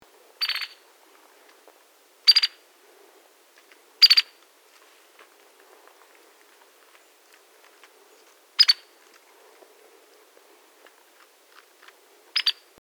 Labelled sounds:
White-headed Woodpecker (Leuconotopicus albolarvatus)
- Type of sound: call
- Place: Mount Pinos, Kern Co., California, United States
- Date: 2009-01-07 11:45
- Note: calls from a female bird; it would only make this call upon flying from one tree to another and for a few seconds after landing in the second tree. While foraging in the tree it was completely and frustratingly silent